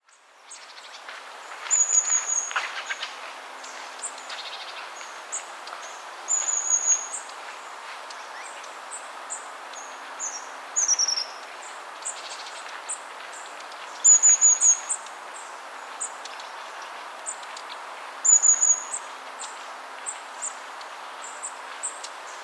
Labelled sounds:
Long-tailed Tit (Aegithalos caudatus)
- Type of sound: call
- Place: Vartiokylänlahti, Helsinki, Uusimaa, Finland
- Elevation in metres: 10
- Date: 2020-10-01 12:00
- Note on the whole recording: Several different calls, including a high-low scale. Same birds as XC595434